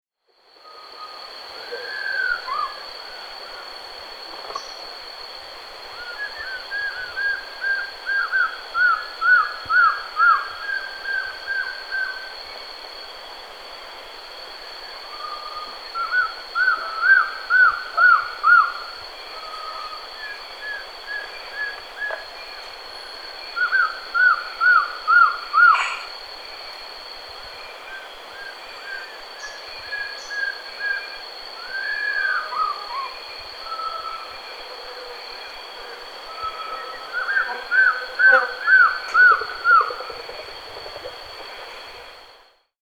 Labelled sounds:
Collared Trogon (Trogon collaris)
- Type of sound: song
- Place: RNA Reinita Cielo Azul, San Vicente de Chucurí, Santander, Colombia, 1900m, N
- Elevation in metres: 1900
- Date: 2011-01-31 09:00